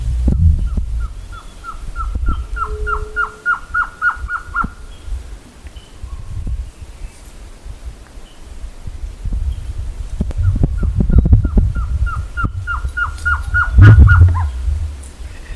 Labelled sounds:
Surucua Trogon (Trogon surrucura)
- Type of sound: call
- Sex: male
- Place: Alta Floresta Eventos - Av. Samambaia Campus UFGO., Brazil
- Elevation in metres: 800
- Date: 2019-07-18 03:00
- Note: Ave vocalizando sobre as palhaças altas das arvores da mata seca do Alta Floresta Eventos - Ave vocalizando só... todos os anos nessa mesma época um macho adentra a mata alta e seca para vocalizar... alguns dias depois a fêmea aparece e ficam aqui até meados de setembro quando se reproduzem em cupinzeiros aéreos